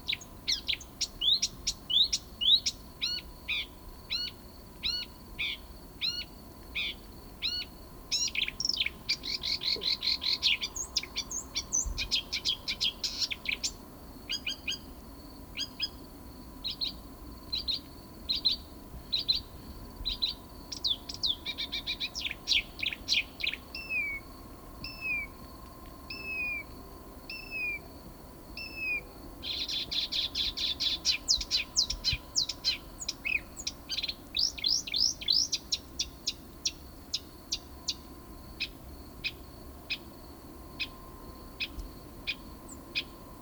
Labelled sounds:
Marsh Warbler (Acrocephalus palustris)
- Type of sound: song